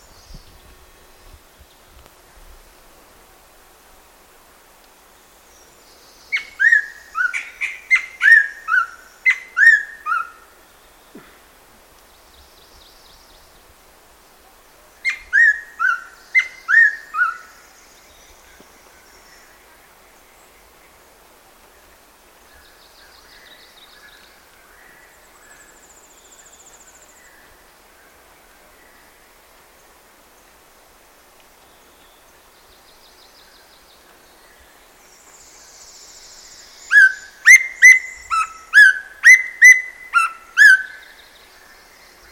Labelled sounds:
Giant Laughingthrush (Ianthocincla maxima)
- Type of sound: song
- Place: Mengbi Shan, Maerkang-Balangshan highway, Sichuan, China
- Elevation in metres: 4100
- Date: 2015-06-04 11:00